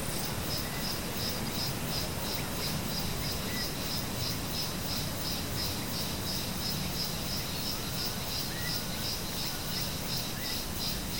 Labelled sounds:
Malayan Partridge (Arborophila campbelli)
- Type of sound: call